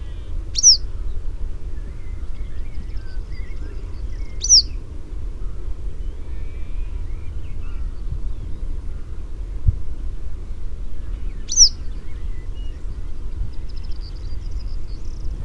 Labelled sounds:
Western Yellow Wagtail (Motacilla flava)
- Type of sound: call